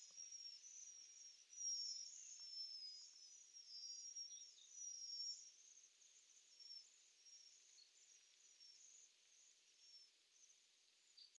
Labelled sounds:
Japanese Waxwing (Bombycilla japonica)
- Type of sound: call